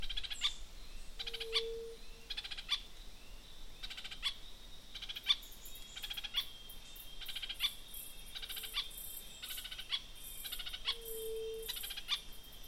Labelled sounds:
Rufous-capped Spinetail (Synallaxis ruficapilla)
- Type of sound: song
- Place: PETP Jacarandá, Teresópolis, State of Rio de Janeiro, Brazil
- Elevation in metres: 1100
- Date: 2016-01-02 09:30
- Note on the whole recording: Edge of montane forest, beside the road